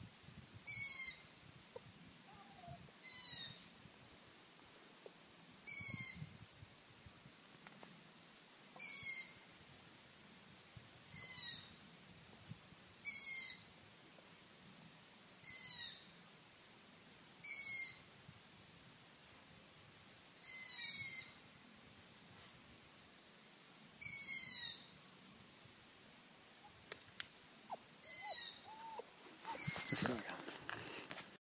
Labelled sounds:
Long-eared Owl (Asio otus)
- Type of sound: begging call